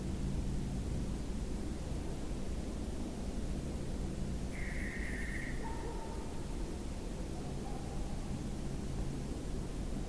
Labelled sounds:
Western Barn Owl (Tyto alba)
- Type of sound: call
- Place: Hoog Soeren, Apeldoorn, Gelderland, Netherlands
- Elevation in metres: 60
- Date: 2021-04-27 22:14